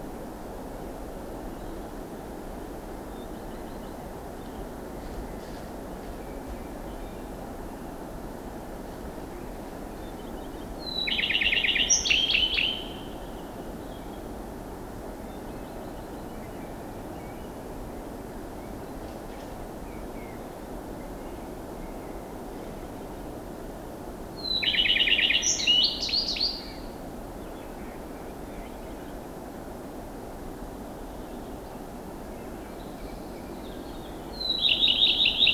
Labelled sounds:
Common Redstart (Phoenicurus phoenicurus)
- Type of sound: song